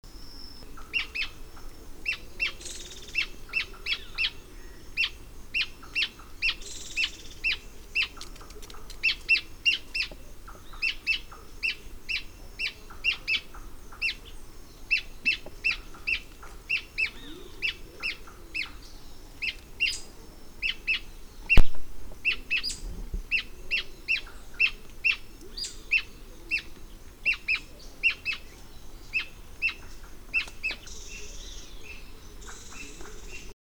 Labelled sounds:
Ferruginous Antbird (Drymophila ferruginea)
- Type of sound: call
- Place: Ubatuba, SP. Folha Seca, Brazil
- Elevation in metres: 10
- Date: 2002-06-11 09:39
- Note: lowland humid forest